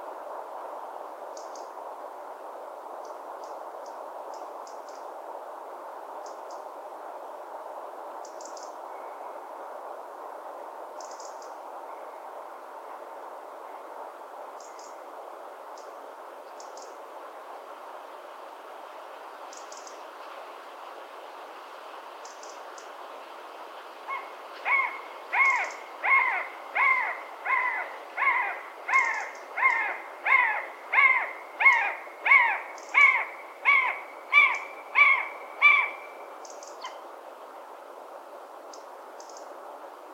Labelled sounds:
Eurasian Jay (Garrulus glandarius)
- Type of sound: alarm call